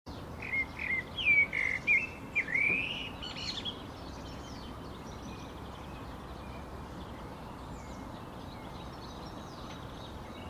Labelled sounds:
Common Blackbird (Turdus merula)
- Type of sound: song
- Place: parque del alamillo, sevilla, andalucía, Spain
- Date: 2015-04-29